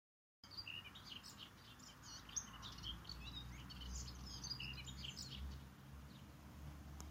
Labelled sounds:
Common Whitethroat (Curruca communis)
- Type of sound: song
- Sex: male
- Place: Bibbiena, Provincia di Arezzo, Toscana, Italy
- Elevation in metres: 320
- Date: 2020-06-25 16:00